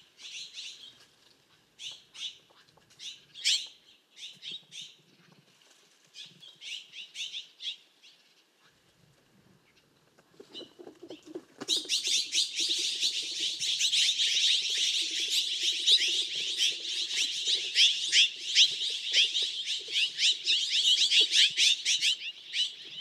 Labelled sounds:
Mexican Jay (Aphelocoma wollweberi)
- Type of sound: call